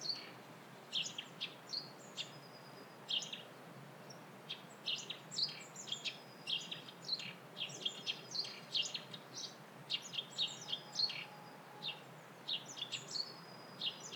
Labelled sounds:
Eurasian Tree Sparrow (Passer montanus)
- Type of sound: call